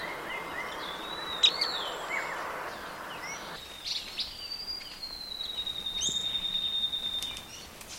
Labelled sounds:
Black-capped White-eye (Zosterops atricapilla)
- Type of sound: call
- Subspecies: clarus
- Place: Gunung Alab Resort, Crocker Range NP, Sabah, Borneo, Malaysia
- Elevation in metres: 1600
- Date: 2013-08-15 07:30